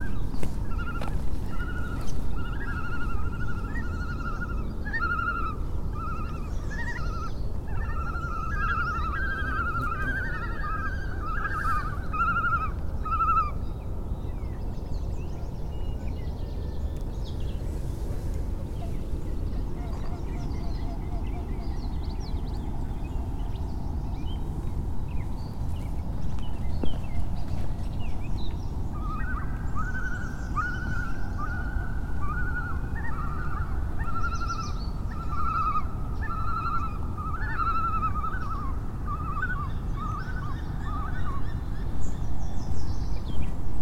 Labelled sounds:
Common Loon (Gavia immer)
- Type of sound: flight call
- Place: Hyland Lake Park Reserve - Recreation Area (near Bloomington), Hennepin County, Minnesota, United States
- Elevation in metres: 260
- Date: 2020-06-18 06:30
- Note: Three birds in flight just north of Hyland Lake